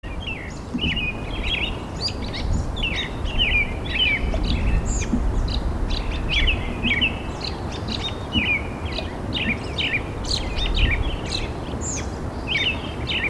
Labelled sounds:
American Robin (Turdus migratorius)
- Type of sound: song
- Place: Oyster Bay, Nassau, New York, United States
- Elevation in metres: 10
- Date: 2015-04-08 19:00